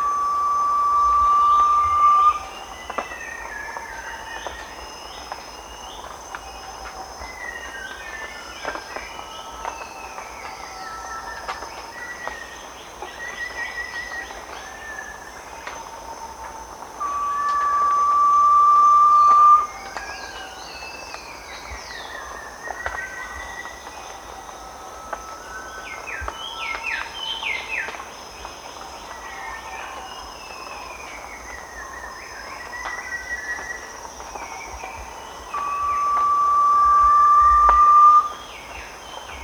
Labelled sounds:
Black-crowned Pitta (Erythropitta ussheri)
- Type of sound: song